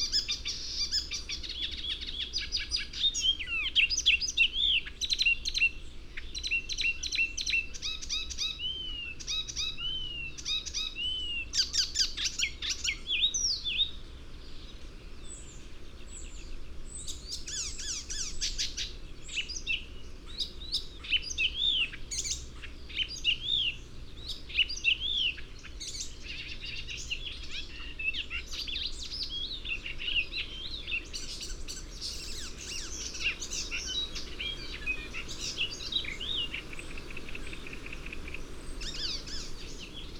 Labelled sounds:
Icterine Warbler (Hippolais icterina)
- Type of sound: song